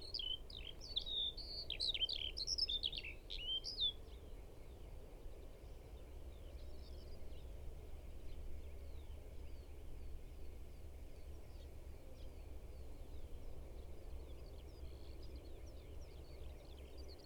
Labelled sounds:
Eurasian Skylark (Alauda arvensis)